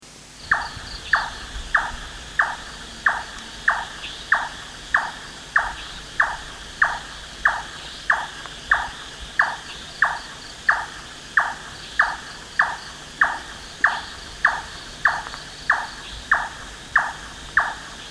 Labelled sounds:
Large-tailed Nightjar (Caprimulgus macrurus)
- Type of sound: song
- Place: Tmat Boey, Preah Vihear Province, Cambodia
- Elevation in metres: 100